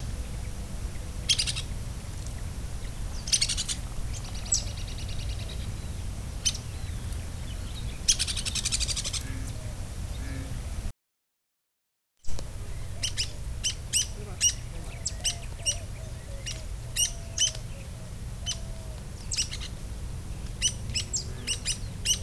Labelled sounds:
Ladder-backed Woodpecker (Dryobates scalaris)
- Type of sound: begging call, call, song
- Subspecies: cactophilus
- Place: Agua Caliente Park, Pima Co., AZ, United States
- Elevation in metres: 850
- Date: 2023-07-16 07:30